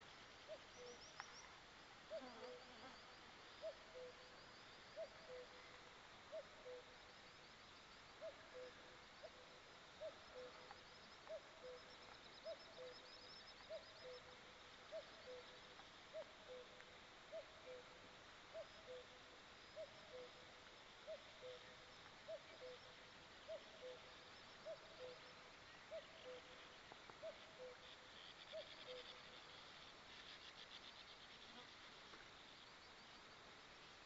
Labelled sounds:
Common Cuckoo (Cuculus canorus)
- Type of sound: song
- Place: Poretskiy rayon, Chuvashia, Russian Federation
- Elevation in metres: 80
- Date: 2013-06-09 20:00